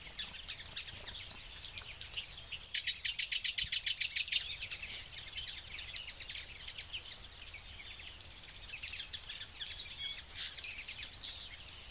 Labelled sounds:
Common Linnet (Linaria cannabina)